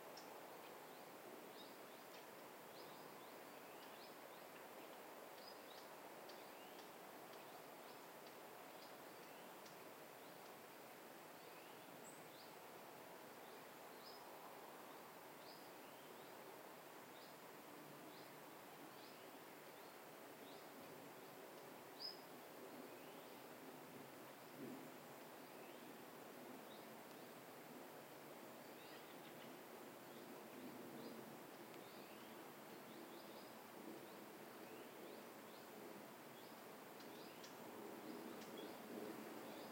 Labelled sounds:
Fieldfare (Turdus pilaris)